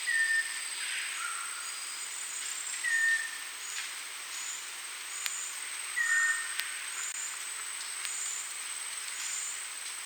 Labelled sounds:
Southern Nightingale-Wren (Microcerculus marginatus)
- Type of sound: song